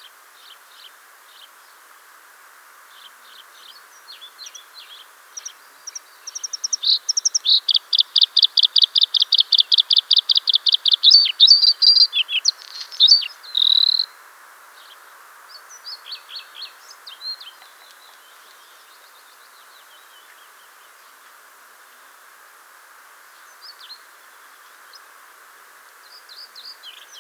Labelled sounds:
Bluethroat (Luscinia svecica)
- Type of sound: song